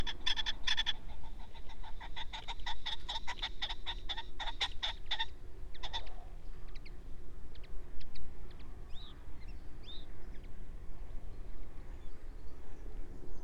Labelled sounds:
Common Pheasant (Phasianus colchicus)
- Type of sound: call, flight call
- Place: Ryedale District (near Helperthorpe), North Yorkshire, England, United Kingdom
- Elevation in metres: 80
- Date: 2016-10-22 08:49
- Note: Pheasant calls ... not filtered ... parabolic ... background noise